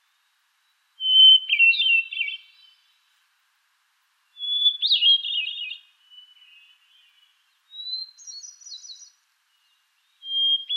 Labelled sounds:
Hermit Thrush (Catharus guttatus)